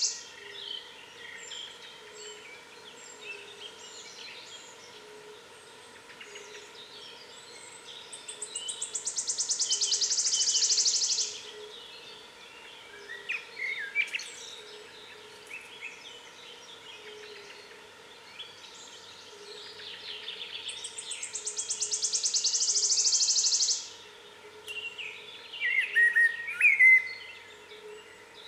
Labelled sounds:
Wood Warbler (Phylloscopus sibilatrix)
- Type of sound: song